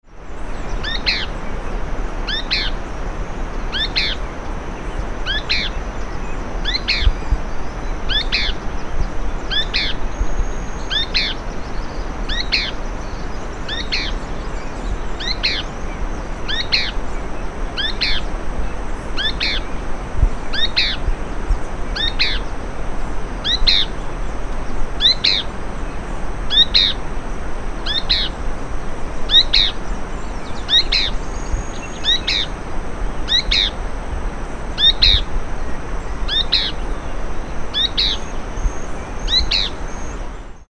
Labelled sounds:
Pale-breasted Spinetail (Synallaxis albescens)
- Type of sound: song
- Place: Montezuma Peak Road, Pueblo Rico, Risaralda, W Andes - Tatama National Park, Colombia
- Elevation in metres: 1350
- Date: 2010-02-02 17:00